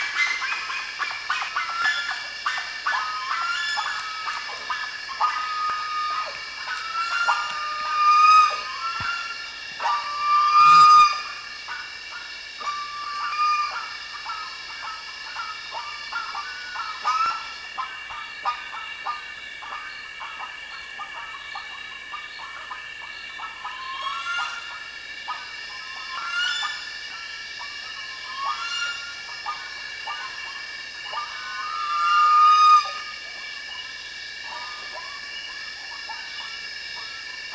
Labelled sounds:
Cauca Guan (Penelope perspicax)
- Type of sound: alarm call